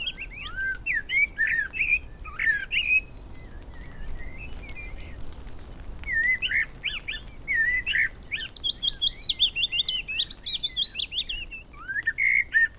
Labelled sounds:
Common Blackbird (Turdus merula)
- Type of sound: song